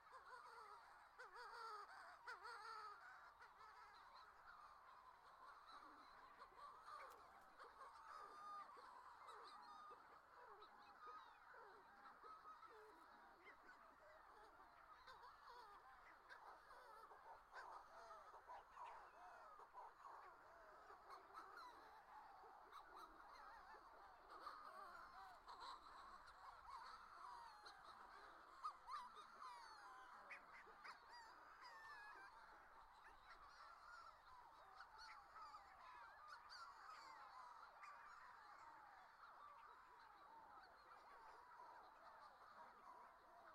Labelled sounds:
Manx Shearwater (Puffinus puffinus)